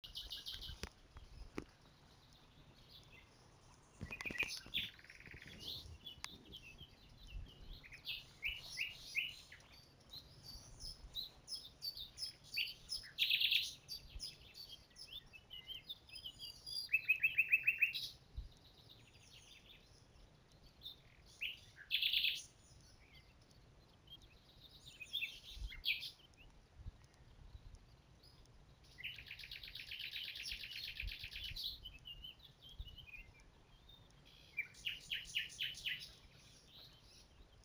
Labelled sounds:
Common Nightingale (Luscinia megarhynchos)
- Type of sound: song
- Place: Diest, Vlaams-Brabant, Vlaanderen, Belgium
- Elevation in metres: 20
- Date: 2017-05-07 12:13